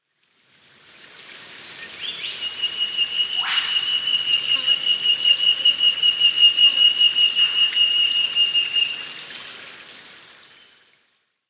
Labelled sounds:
Common Cicadabird (Edolisoma tenuirostre)
- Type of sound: song
- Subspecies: tenuirostre
- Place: Royal National Park (near Waterfall), New South Wales, Australia
- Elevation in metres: 80
- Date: 2012-10-26 08:00